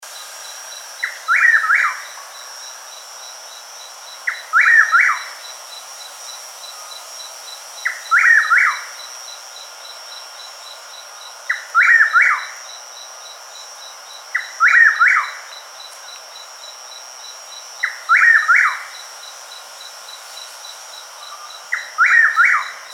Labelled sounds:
Chuck-will's-widow (Antrostomus carolinensis)
- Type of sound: song
- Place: SW Austin, Texas, United States
- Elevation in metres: 300
- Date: 2012-04-28 19:40
- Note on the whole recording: Response to playback from an unseen bird in disturbed oak-juniper Hill Country woodland amid housing development. Sounded like it was within 2m of the ground